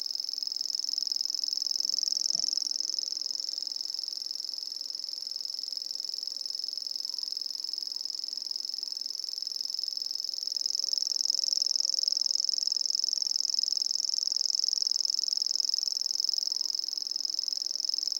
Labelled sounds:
Common Grasshopper Warbler (Locustella naevia)
- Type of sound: song